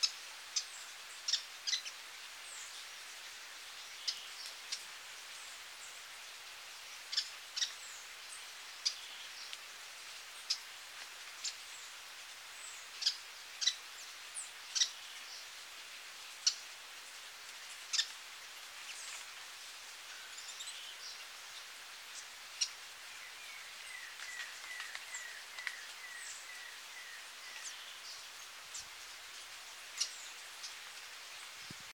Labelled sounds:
Oustalet's Tyrannulet (Phylloscartes oustaleti)
- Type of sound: call